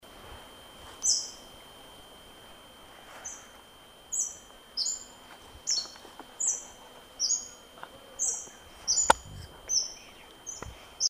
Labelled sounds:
Canary Flyrobin (Devioeca papuana)
- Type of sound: call
- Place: 'Ambua Lodge', Southern Highlands, Papua New Guinea
- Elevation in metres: 2550
- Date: 2009-08-04 09:00